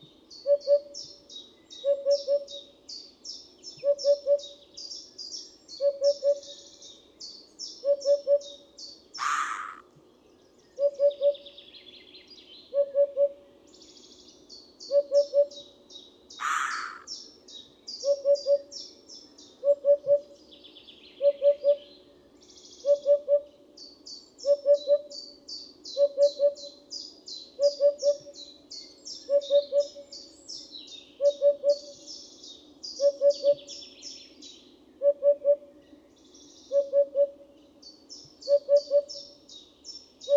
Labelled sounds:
Eurasian Hoopoe (Upupa epops)